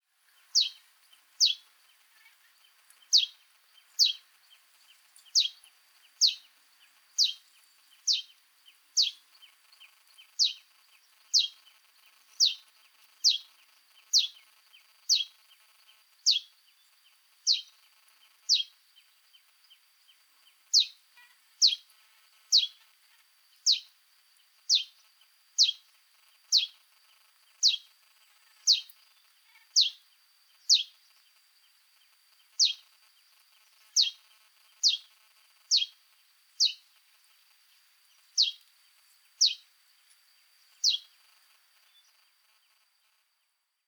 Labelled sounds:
Rufescent Prinia (Prinia rufescens)
- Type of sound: call
- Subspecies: beavani
- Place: Road 8, Houay Mong, Bolikhamsai, Laos
- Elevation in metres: 280
- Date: 2023-06-05 11:15
- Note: One bird calling (or is this song?)